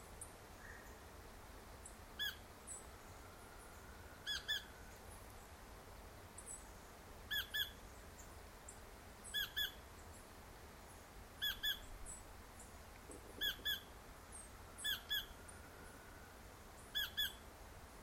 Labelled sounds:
Mouse-colored Tapaculo (Scytalopus speluncae)
- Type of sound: call